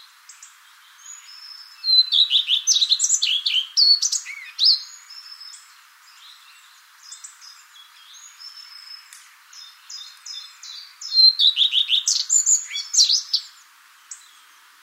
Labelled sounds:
Common Redstart (Phoenicurus phoenicurus)
- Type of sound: song